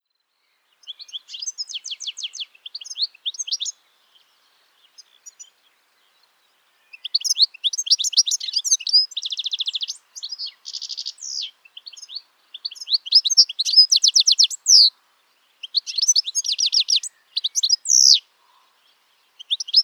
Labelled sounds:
European Goldfinch (Carduelis carduelis)
- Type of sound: song
- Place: Rõude, Lääne-Nigula Parish, Lääne maakond, Estonia
- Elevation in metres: 10
- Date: 2021-06-03 18:00
- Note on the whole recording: HPF NR. Same as XC656496, XC656495, XC656494 and XC656493